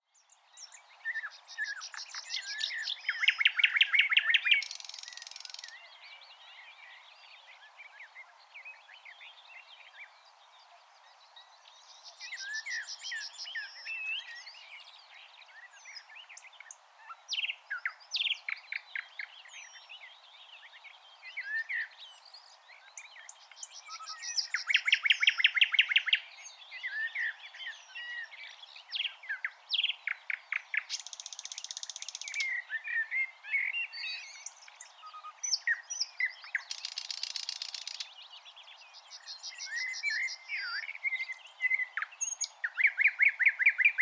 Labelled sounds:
Thrush Nightingale (Luscinia luscinia)
- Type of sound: song
- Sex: male
- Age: adult
- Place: Gmina Puck (near Gnieżdżewo), Powiat pucki, Pomorskie, Poland
- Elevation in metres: 0
- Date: 2021-06-04 15:52
- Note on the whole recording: HPF 700 Hz, 700 dB